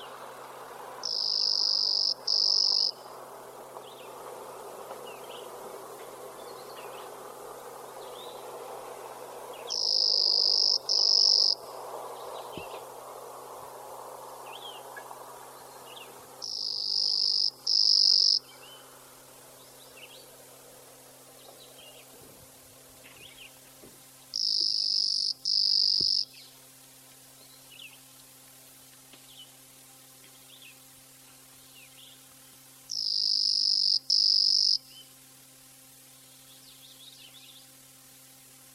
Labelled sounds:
Clay-colored Sparrow (Spizella pallida)
- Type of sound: song
- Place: HIGHWAY 29 near Chetwynd, Peace River, British Columbia, Canada
- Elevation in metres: 750
- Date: 1986-07-06 08:00
- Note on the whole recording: Applied high-pass filter (6dB, 500 Hz)